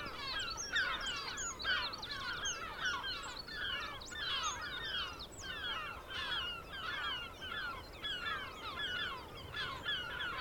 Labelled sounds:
European Herring Gull (Larus argentatus)